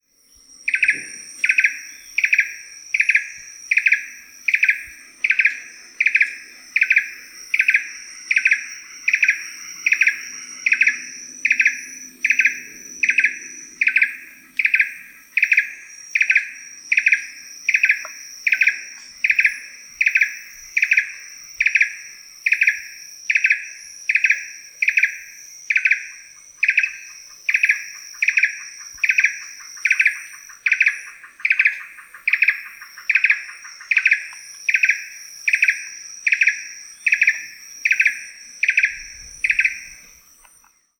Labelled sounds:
Blue-eared Barbet (Psilopogon duvaucelii)
- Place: Kampar Peninsula, Pelalawan Regency, Riau, Indonesia
- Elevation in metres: 20
- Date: 2020-09-28 17:00
- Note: HPF -6dB Amplify -3dB